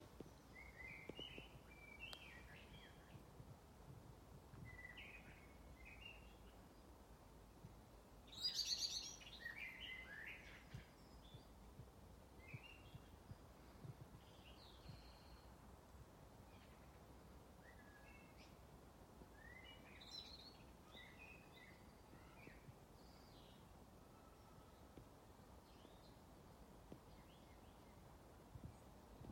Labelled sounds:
Common Blackbird (Turdus merula)
- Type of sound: alarm call, song
- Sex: male
- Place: Uppsala, Uppsala, Uppsala County, Sweden
- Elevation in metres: 60
- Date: 2022-03-12 16:49